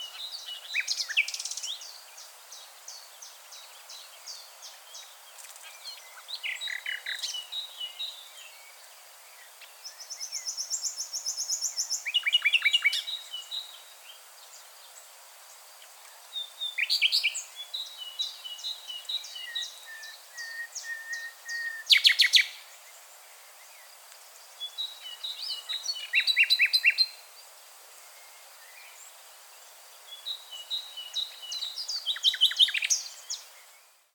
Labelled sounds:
Common Nightingale (Luscinia megarhynchos)
- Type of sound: song